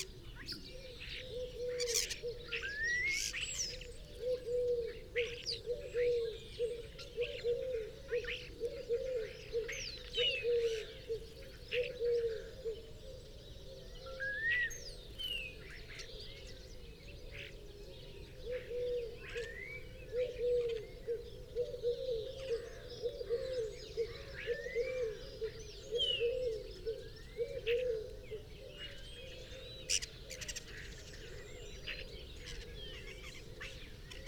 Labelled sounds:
Common Starling (Sturnus vulgaris)